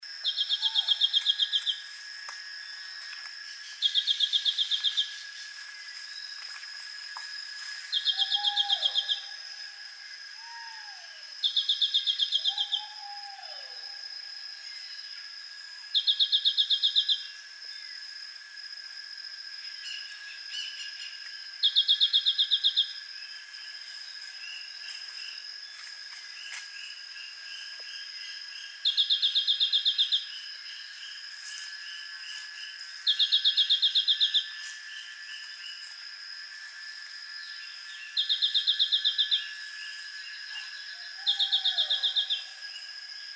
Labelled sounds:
Tropical Gnatcatcher (Polioptila plumbea)
- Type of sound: song
- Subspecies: parvirostris
- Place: Morro de Calzada, San Martin, Peru
- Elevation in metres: 900
- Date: 2014-10-08 09:30
- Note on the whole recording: This was response to playback from a male about 10-12m up in fairly bare trees in open semi-deciduous and partly cleared woodland at base of mountain. Another nearby is audible. As far as I know, this is the first record from the Mayo valley